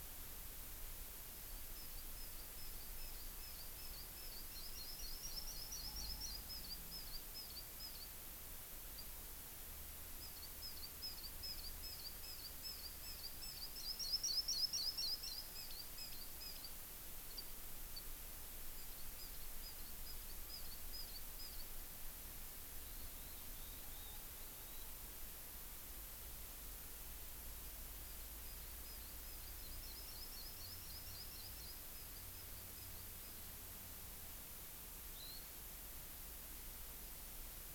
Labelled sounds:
Solitary Sandpiper (Tringa solitaria)
- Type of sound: song
- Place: Division No. 18, Unorganized (near Wollaston Lake), Division No. 18, Saskatchewan, Canada
- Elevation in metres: 440
- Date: 2018-05-28 23:40